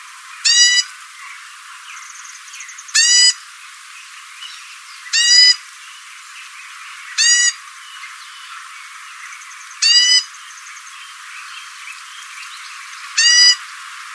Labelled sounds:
Grey-backed Camaroptera (Camaroptera brevicaudata)
- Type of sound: alarm call
- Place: Paraa, Murchinson Falls National Park, NW Uganda, Uganda
- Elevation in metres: 800
- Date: 2011-07-07 16:14